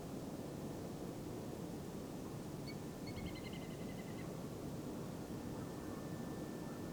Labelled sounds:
Little Grebe (Tachybaptus ruficollis)
- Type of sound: nocturnal flight call
- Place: Moeskroen, Henegouwen, Waals Gewest, Belgium
- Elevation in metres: 30
- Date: 2020-04-09 00:27